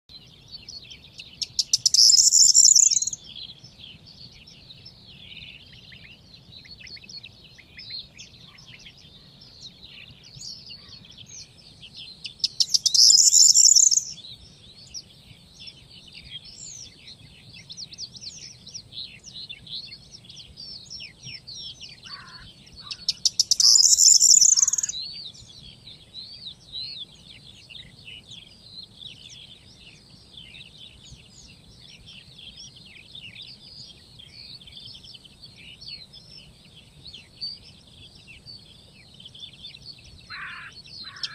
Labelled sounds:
Corn Bunting (Emberiza calandra)
- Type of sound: song
- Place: Brandenburg (near Heidesee), Brandenburg, Germany
- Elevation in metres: 40
- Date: 2017-07-04 05:36